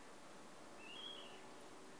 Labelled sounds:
Water Rail (Rallus aquaticus)
- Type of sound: nocturnal flight call
- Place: Ouistreham, Calvados, Normandie, France
- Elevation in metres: 10
- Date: 2020-11-07 02:00
- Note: Confirmation d'un râle d'eau ?